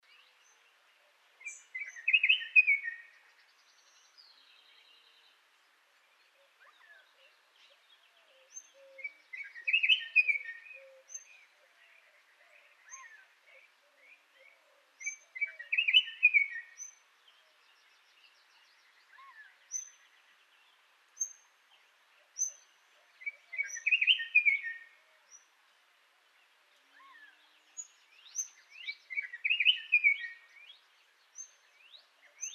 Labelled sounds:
Scott's Oriole (Icterus parisorum)
- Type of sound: song
- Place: Portal, Arizona, United States
- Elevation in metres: 1400
- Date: 2015-05-19 05:39
- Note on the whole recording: song by one-year-old male; singing from the tops of sycamore and cottonwood trees; interval shortened at 0:48 and 4:00